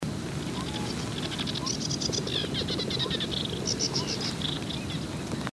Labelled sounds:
Ruff (Calidris pugnax)
- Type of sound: wingbeats
- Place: Okunica, Western Pomerania, Poland
- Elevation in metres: 10
- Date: 2022-04-29 08:00
- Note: also Common toad in the background